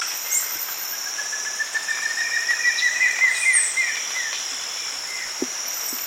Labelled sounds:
Greyish Mourner (Rhytipterna simplex)
- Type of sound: song
- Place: Kourou, piste de la Montagne Plomb, French Guiana
- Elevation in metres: 10
- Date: 2018-10-14 09:00